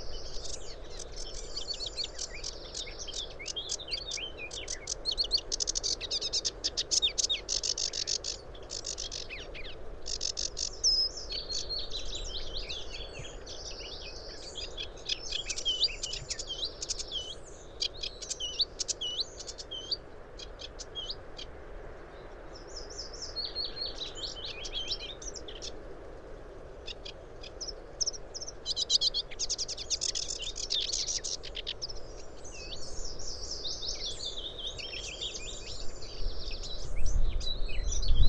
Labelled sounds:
Sedge Warbler (Acrocephalus schoenobaenus)
- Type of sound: song